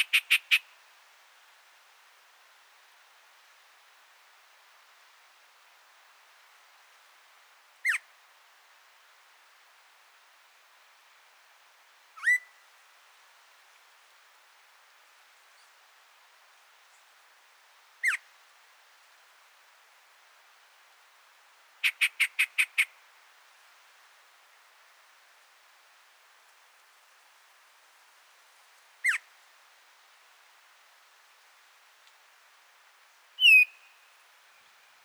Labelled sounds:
Yellow-breasted Chat (Icteria virens)
- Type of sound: song